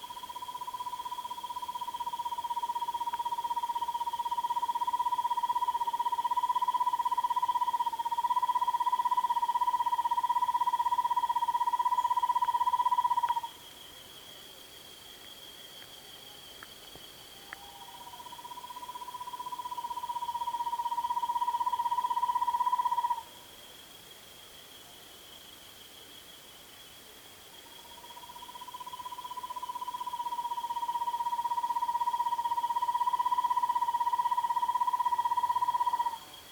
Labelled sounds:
Buff-fronted Owl (Aegolius harrisii)
- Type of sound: song